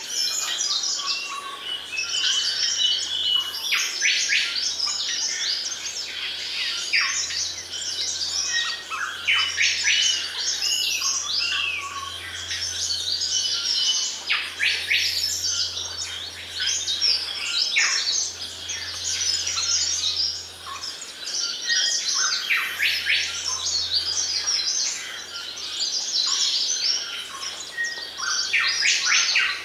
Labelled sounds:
Hooded Whistler (Pachycephala implicata)
- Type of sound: song